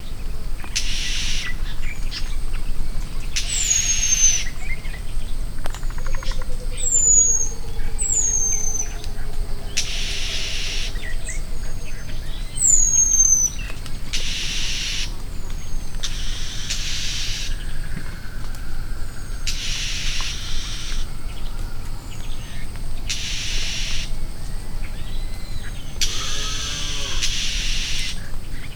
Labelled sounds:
Madagascar Magpie-Robin (Copsychus albospecularis)
- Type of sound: call
- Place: Amoronjia-Orangéa, Diana, Antsiranana Province, Madagascar
- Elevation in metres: 80
- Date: 2021-02-27 16:05